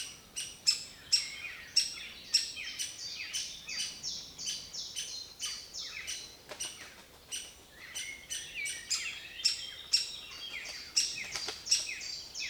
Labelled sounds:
Great Spotted Woodpecker (Dendrocopos major)
- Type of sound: begging call, call, drumming
- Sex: female, male
- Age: juvenile
- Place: Ryedale District (near West Heslerton), North Yorkshire, England, United Kingdom
- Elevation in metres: 170
- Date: 2014-06-13 06:20